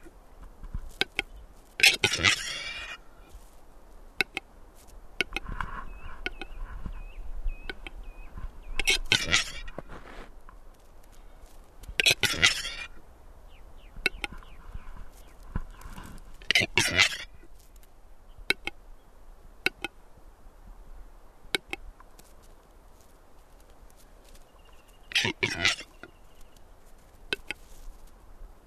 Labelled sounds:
Western Capercaillie (Tetrao urogallus)
- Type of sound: call